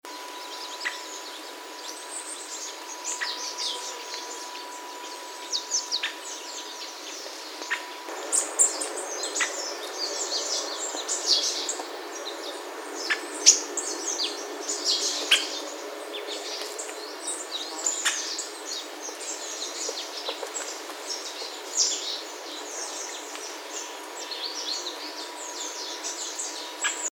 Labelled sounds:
White-backed Woodpecker (Dendrocopos leucotos)
- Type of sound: call
- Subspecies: leucotos
- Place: China Maoershan (nr Forest Research Station), Heilongjiang Province, China
- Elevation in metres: 360
- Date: 2012-07-13 07:10